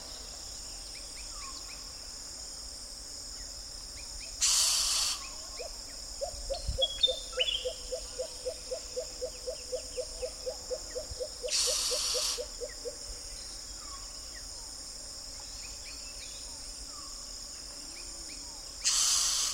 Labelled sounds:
Pheasant Coucal (Centropus phasianinus)
- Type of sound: song